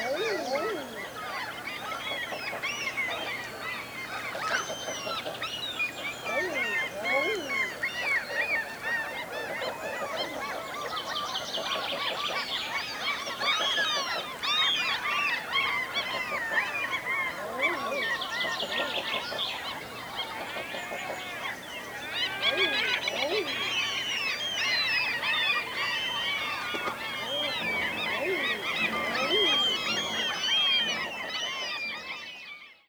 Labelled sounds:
Common Eider (Somateria mollissima)